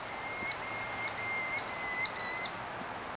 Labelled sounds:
Merlin (Falco columbarius)
- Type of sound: call
- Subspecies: richardsonii
- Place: Forest Vale Cementery, Helena, Lewis and Clark County, Montana, United States
- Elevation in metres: 1100
- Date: 2017-04-28 17:34
- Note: Recording amplified. High pass filter 6db. Pair calling and then copulating